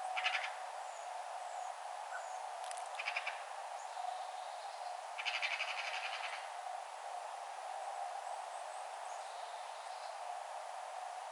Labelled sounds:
Eurasian Magpie (Pica pica)
- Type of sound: call